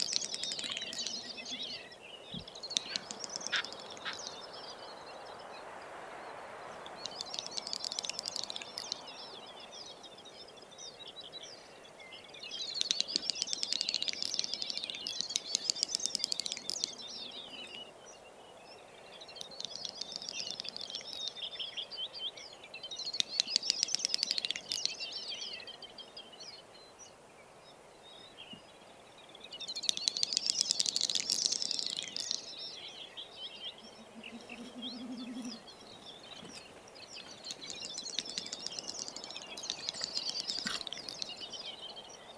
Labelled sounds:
Great Snipe (Gallinago media)
- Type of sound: lekking display mail